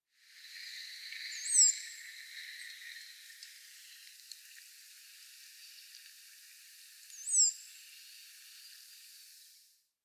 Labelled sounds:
Little Inca Finch (Incaspiza watkinsi)
- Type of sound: call
- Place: Bagua Chica, Amazonas, Peru
- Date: 2007-12-27 10:30
- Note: ID certainty 100%. (Archiv. tape 522 side A track 155 seq. A)